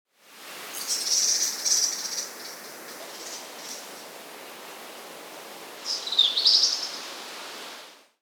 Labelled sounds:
Yellow-legged Flyrobin (Kempiella griseoceps)
- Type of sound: call
- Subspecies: kempi
- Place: Cook's Hut Camping Area, Iron Range National Park, Queensland, Australia
- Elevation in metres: 40
- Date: 2018-08-28 08:30
- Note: Poor recording of two birds interacting in mid-storey. Only had my smartphone handy at the time to capture it